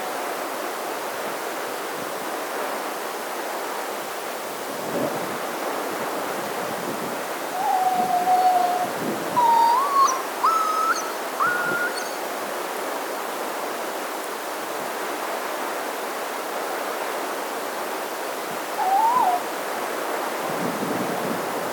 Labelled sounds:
Zino's Petrel (Pterodroma madeira)